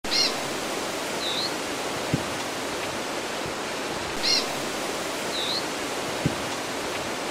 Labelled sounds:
Rufous-banded Honeyeater (Conopophila albogularis)
- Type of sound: call
- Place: Kakadu National Park (near Kakadu), Northern Territory, Australia
- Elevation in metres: 80
- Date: 2015-07-06 10:30